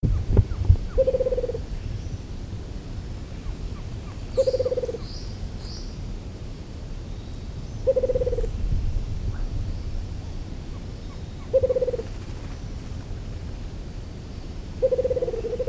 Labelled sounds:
Rufous-capped Motmot (Baryphthengus ruficapillus)
- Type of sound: song
- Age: adult
- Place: Botanical Garden UFJF (near Juiz de Fora), Juiz de Fora, Minas Gerais, Brazil
- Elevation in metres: 700
- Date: 2021-12-25 07:52